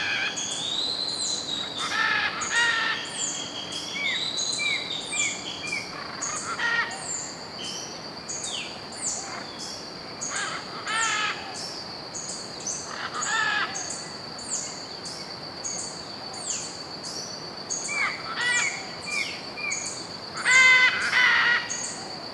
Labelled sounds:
Military Macaw (Ara militaris)
- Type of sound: song